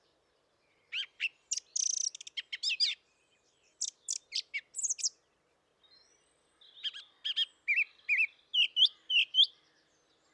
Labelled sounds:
Song Thrush (Turdus philomelos)